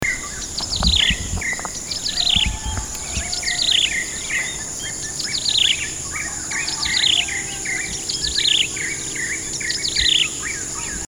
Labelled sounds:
Yellow-bellied Prinia (Prinia flaviventris)
- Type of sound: song
- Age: adult
- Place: Kinabatangan District (near Kinabatangan), Bahagian Sandakan, Sabah, Malaysia
- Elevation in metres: 10
- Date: 2022-05-27 07:00